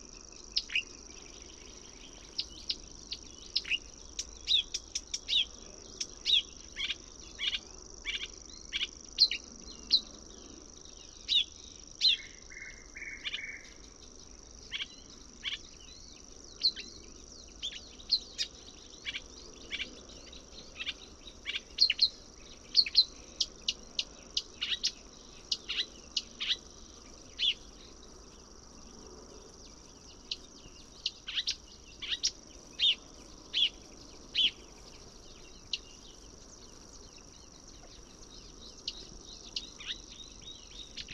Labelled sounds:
Marsh Warbler (Acrocephalus palustris)